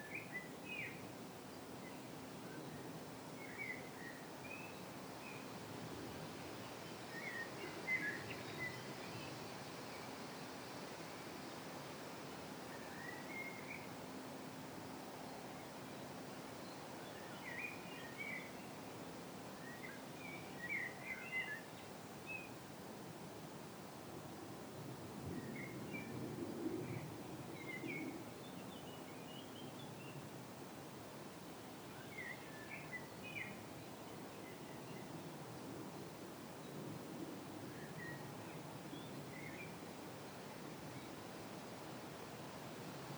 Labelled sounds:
Common Blackbird (Turdus merula)
- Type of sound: song